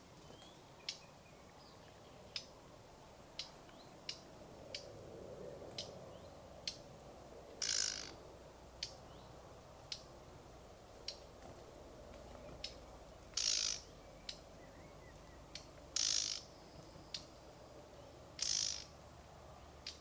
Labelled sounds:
Blyth's Reed Warbler (Acrocephalus dumetorum)
- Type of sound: alarm call